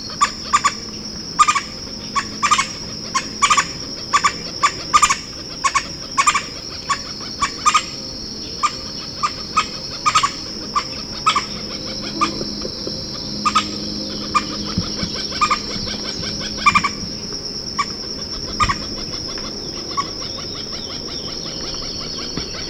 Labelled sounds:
Guayaquil Woodpecker (Campephilus gayaquilensis)